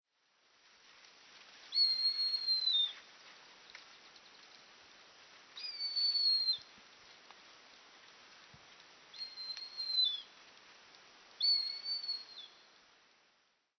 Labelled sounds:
Short-tailed Hawk (Buteo brachyurus)
- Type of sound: call
- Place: Anita Garibaldi - Santa Catarina, Brazil
- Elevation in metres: 885
- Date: 2012-01-31 11:55